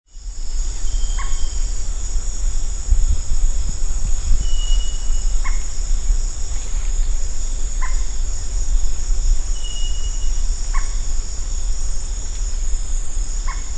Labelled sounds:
Pompadour Cotinga (Xipholena punicea)
- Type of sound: call?
- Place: Peru Allpahuayo-Mishana Reserve, Loreto, Peru
- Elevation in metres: 150
- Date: 2010-05-28 9:00